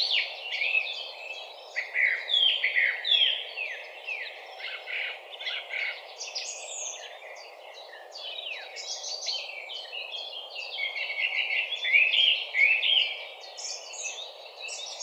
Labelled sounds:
Song Thrush (Turdus philomelos)
- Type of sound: song